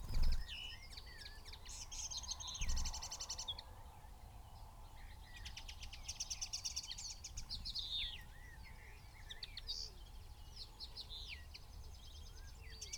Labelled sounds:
Song Thrush (Turdus philomelos)
- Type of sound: song